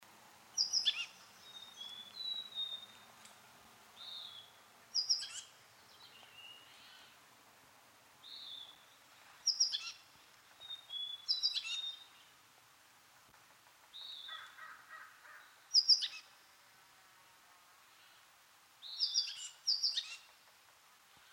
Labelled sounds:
Oak Titmouse (Baeolophus inornatus)
- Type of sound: call
- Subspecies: affabilis
- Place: Middle Peak, San Diego, California, United States
- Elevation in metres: 1500
- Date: 1998-05-19